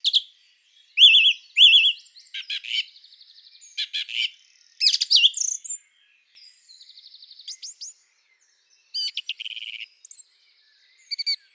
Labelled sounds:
Song Thrush (Turdus philomelos)
- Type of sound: song
- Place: Orp-Jauche, Brabant Wallon, Wallonie, Belgium
- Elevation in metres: 100
- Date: 2022-06-17 05:04